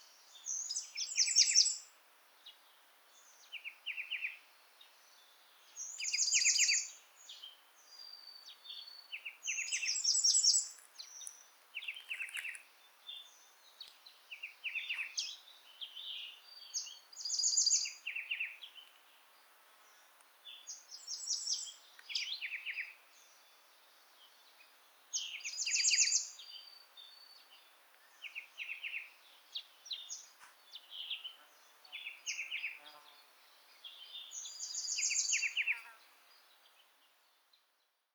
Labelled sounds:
Yellow-bellied Fantail (Chelidorhynx hypoxanthus)